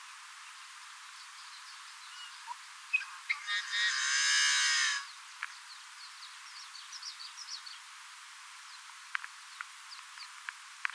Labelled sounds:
Yellow-headed Blackbird (Xanthocephalus xanthocephalus)